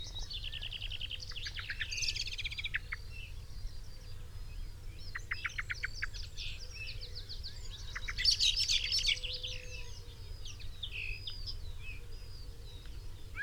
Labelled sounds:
Common Blackbird (Turdus merula)
- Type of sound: alarm call, call, song
- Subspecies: merula
- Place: Ryedale District, (near Helperthorpe), North Yorkshire, England, United Kingdom
- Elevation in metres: 80
- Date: 2019-06-02 05:06